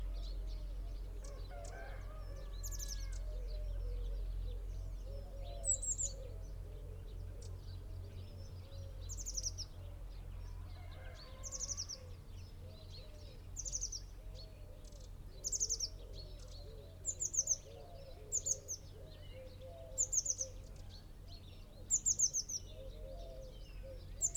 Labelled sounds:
Eurasian Blue Tit (Cyanistes caeruleus)
- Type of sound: call
- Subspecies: obscurus
- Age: adult
- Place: Ryedale District, (near Helperthorpe) North Yorkshire, England, United Kingdom
- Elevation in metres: 80
- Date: 2021-01-09 08:46
- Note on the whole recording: Blue tit call ... dpa 4060s clipped to twigs to Zoom H5 ... taken from extended recording ... background noise